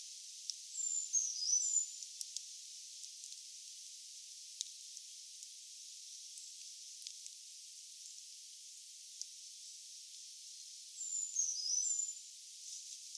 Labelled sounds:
Brown Creeper (Certhia americana)
- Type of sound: song
- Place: Columbia Children's Arboretum (near Portland), Multnomah County, Oregon, United States
- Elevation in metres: 0
- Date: 2019-04-06 09:30